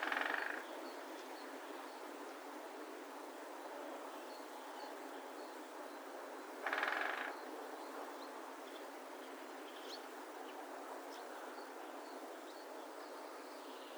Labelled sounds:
Lesser Spotted Woodpecker (Dryobates minor)
- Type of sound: drumming